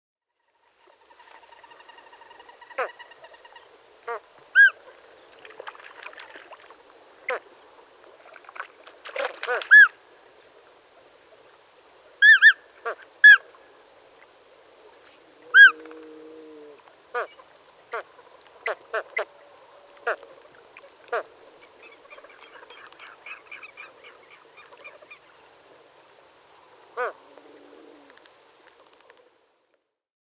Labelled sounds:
Andean Flamingo (Phoenicoparrus andinus)
- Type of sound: call
- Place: Lake north of Abra Pampa, Jujuy, Argentina
- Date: 2013-10-17 16:00